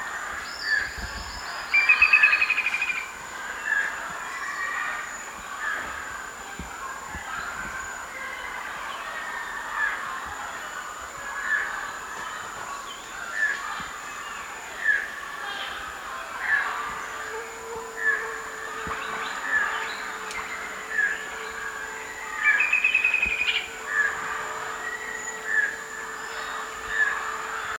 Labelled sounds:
Dusky Antbird (Cercomacroides tyrannina)
- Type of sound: song